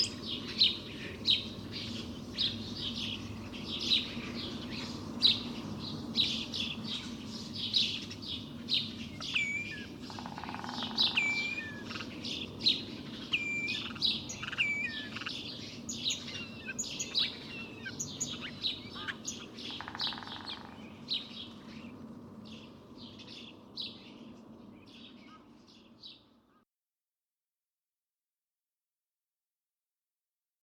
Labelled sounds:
Common Starling (Sturnus vulgaris)
- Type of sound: song